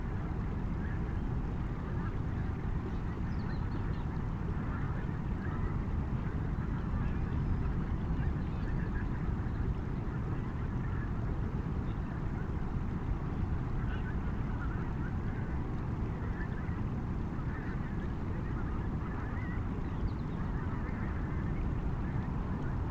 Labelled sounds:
Pink-footed Goose (Anser brachyrhynchus)
- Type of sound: call, flight call
- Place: Budle Farm Campsite, Northumberland, England, United Kingdom
- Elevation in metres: 0
- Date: 2023-11-04 17:00